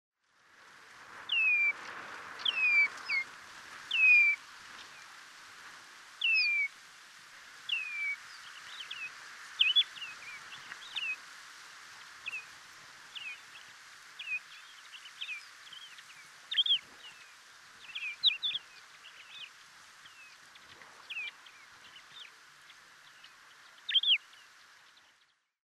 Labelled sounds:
Fülleborn's Longclaw (Macronyx fuelleborni)
- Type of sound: song
- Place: Minyanya plain, North-western province, Zambia
- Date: 2019-09-26 09:30